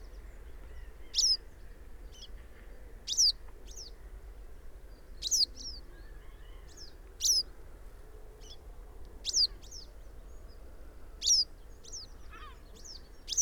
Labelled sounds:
Western Yellow Wagtail (Motacilla flava)
- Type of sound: call, flight call
- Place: Ryedale District (near West Heslerton), North Yorkshire, England, United Kingdom
- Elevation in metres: 160
- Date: 2017-08-02 06:55